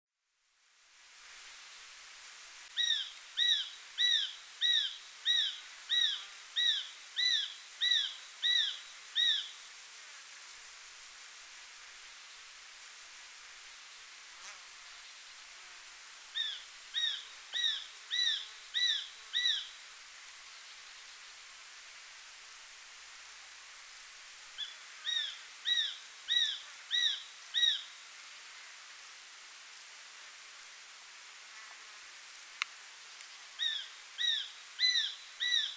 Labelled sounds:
Shikra (Accipiter badius)
- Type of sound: begging call
- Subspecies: cenchroides
- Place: Zhelturanga, Taukum Desert, Kazakhstan
- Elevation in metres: 370
- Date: 2013-07-22 18:00
- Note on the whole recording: Fledged juvenile calling. Missed first few notes of first strophe